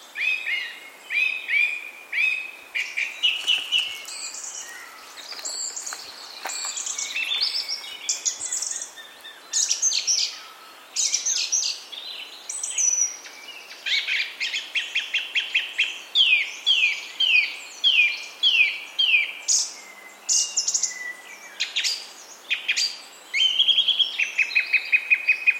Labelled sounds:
Song Thrush (Turdus philomelos)
- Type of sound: song